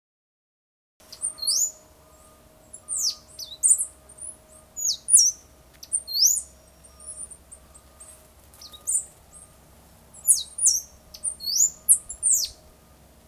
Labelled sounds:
Grey-browed Brushfinch (Arremon assimilis)
- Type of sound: aberrant, song
- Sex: female, male
- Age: adult, juvenile
- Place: Tausa, Cundinamarca, Colombia
- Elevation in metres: 2800
- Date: 2020-07-09 10:30